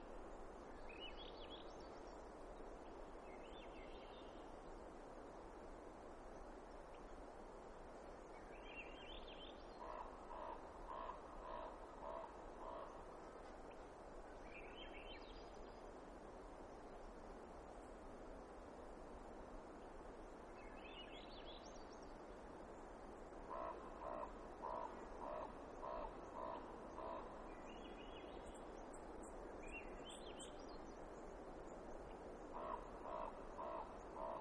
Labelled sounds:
Northern Raven (Corvus corax)
- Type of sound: call